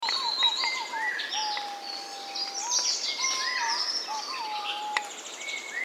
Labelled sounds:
Wedge-tailed Green Pigeon (Treron sphenurus)
- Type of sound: song
- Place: Eaglenest below Bompu Camp, India
- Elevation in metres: 1300
- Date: 2013-04-28 09:58